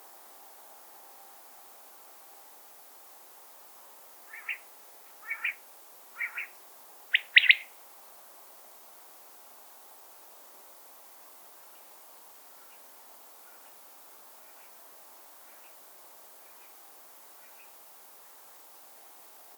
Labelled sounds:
Common Quail (Coturnix coturnix)
- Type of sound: flight call, nocturnal flight call
- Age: adult
- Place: Ida Gerhard, Netherlands
- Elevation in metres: 10
- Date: 2022-05-23 04:15
- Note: both weh-weh call and kwik-me-dit (as we say in The netherlands for this quail-call)